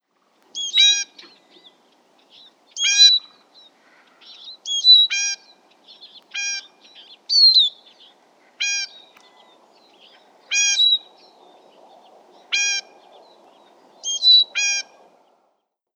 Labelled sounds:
Great Grey Shrike (Lanius excubitor)
- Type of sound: call
- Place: Degersjön, Umeå Municipality, Västerbottens län, Sweden
- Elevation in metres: 50
- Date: 2022-03-23 07:00